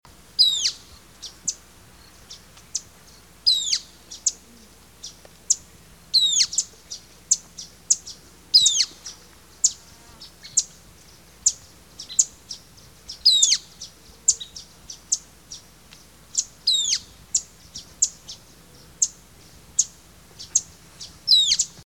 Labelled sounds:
Social Flycatcher (Myiozetetes similis)
- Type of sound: call
- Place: La Ensenada, Guanacaste, Costa Rica
- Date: 1993-12-04
- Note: Score for sharp peeeur